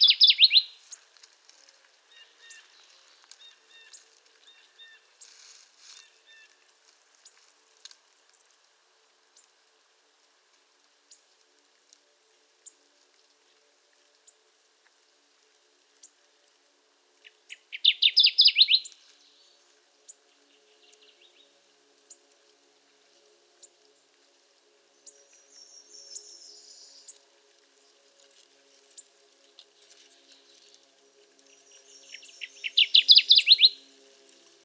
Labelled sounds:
Kirtland's Warbler (Setophaga kirtlandii)
- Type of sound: song